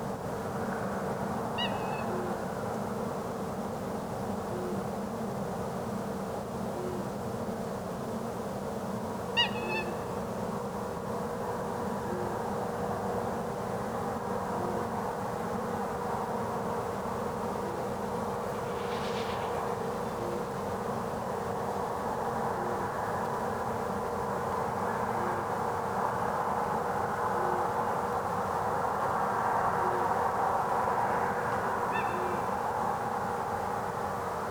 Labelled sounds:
Eurasian Coot (Fulica atra)
- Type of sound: nocturnal flight call
- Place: Rochefort, Namur, Wallonie, Belgium
- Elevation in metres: 240
- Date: 2023-04-09 00:11